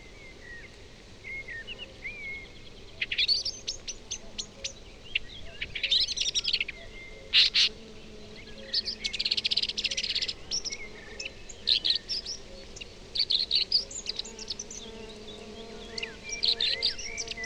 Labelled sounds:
Red-backed Shrike (Lanius collurio)
- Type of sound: song